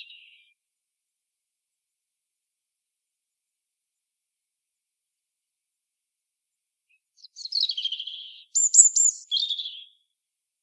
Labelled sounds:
European Robin (Erithacus rubecula)
- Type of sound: song